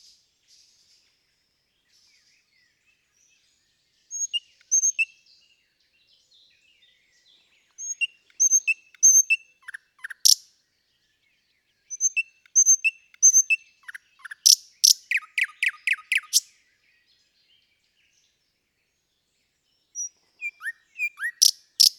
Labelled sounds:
Thrush Nightingale (Luscinia luscinia)
- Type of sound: song